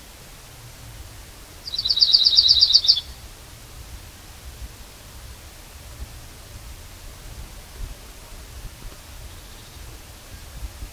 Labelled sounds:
Cirl Bunting (Emberiza cirlus)
- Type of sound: song